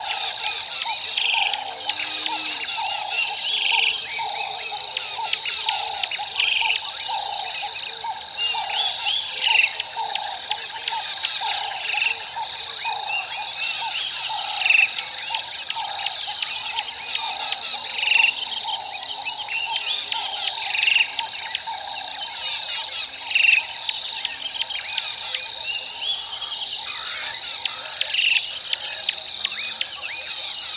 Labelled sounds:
Rattling Cisticola (Cisticola chiniana)
- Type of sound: call
- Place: Zaagkuildrift road to Kgomo-Kgomo, Gauteng, South Africa
- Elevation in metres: 1000
- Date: 2021-02-26 06:30
- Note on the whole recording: Cattle calling in background